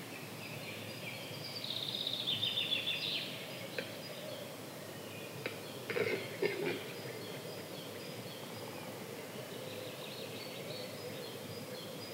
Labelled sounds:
Western Capercaillie (Tetrao urogallus)
- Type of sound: call